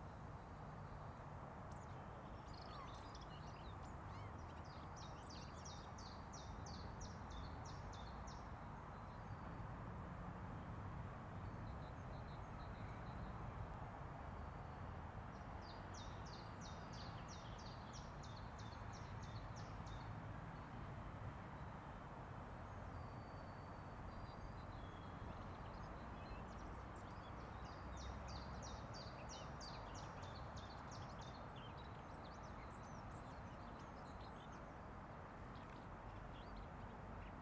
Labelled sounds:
Common Chiffchaff (Phylloscopus collybita)
- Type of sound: song